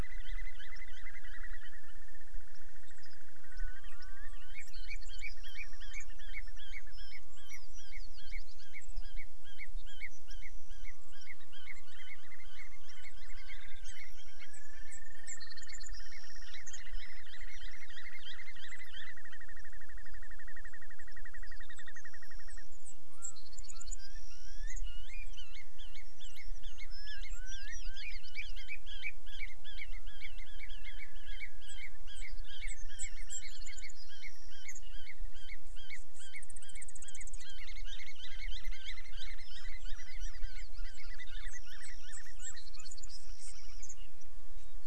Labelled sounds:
Hudsonian Godwit (Limosa haemastica)
- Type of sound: call, flight call, song
- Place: Unorganized Yukon, Yukon, Yukon, Canada
- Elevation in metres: 420
- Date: 2019-05-19 07:45